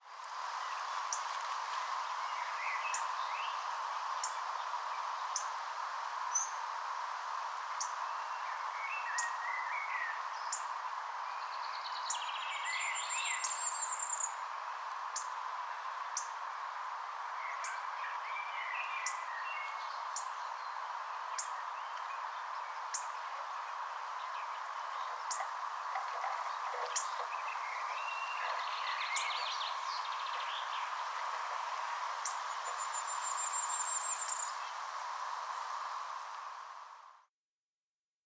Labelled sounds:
Hawfinch (Coccothraustes coccothraustes)
- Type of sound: call
- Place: Skogskyrkogården, Stockholm, Sweden
- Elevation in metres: 50
- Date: 2020-05-21 15:30
- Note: Calling close overhead